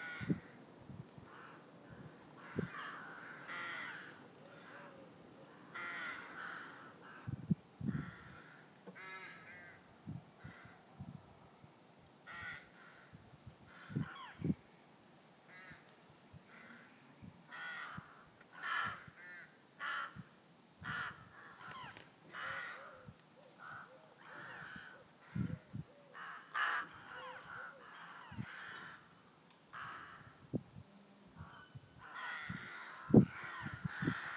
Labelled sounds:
Rook (Corvus frugilegus)